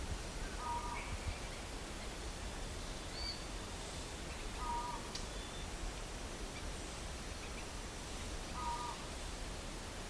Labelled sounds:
Broad-billed Motmot (Electron platyrhynchum)
- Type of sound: song
- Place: Toro 1000 camp, Saslaya BOSAWAS, Nicaragua
- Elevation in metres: 1000
- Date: 2016-03-15 10:00
- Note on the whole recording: Cloud forest, bird singing in the canopy. Recording not modified